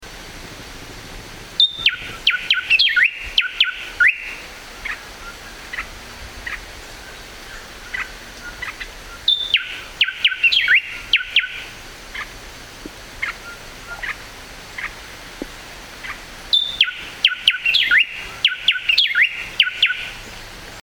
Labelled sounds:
Buff-breasted Wren (Cantorchilus leucotis)
- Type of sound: song
- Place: Ixiamas, Iturralde, La Paz Department, Bolivia
- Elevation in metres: 160
- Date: 2019-08-21 08:46